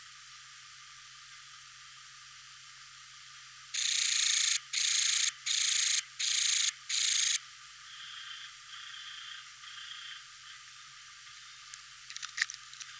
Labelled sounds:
Gavrogo Bush-cricket (Rhacocleis crypta)
- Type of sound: calling song
- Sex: male
- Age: adult
- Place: Arta, Mt. Gavrogo (21° 15' E, 39° 13' N), elev. 1600-1800 m, coll. K.-G. Heller, M. Heller, M. Volleth, location: loc_HEL03022, Greece
- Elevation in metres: 1600
- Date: 2003-08-18 22:45
- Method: studio recording
- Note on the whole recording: original filename: PTCR0304.wav, in großem Droso-Plastikröhrchen; , 1 kHz Hochpass